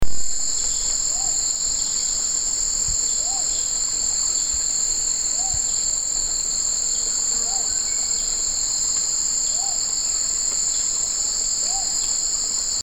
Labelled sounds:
Barusan Cuckoo-Dove (Macropygia modiglianii)
- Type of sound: song
- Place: Simeulu Barat, Simeulue, Aceh, Indonesia
- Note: Recorded by James Eaton, December 2010